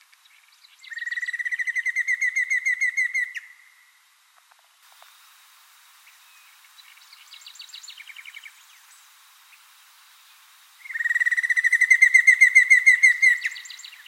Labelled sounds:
Giant Antshrike (Batara cinerea)
- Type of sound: song
- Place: Samaipata, Santa Cruz, Bolivia
- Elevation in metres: 1700
- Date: 2015-05-03 08:00